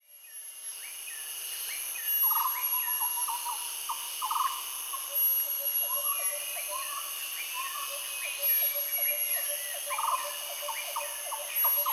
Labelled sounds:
Yellow-crowned Barbet (Psilopogon henricii)
- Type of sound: song
- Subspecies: henricii
- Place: Jenut Muda, Taman Negara Pahang, Malaysia
- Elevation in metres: 80
- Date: 2023-08-28 08:00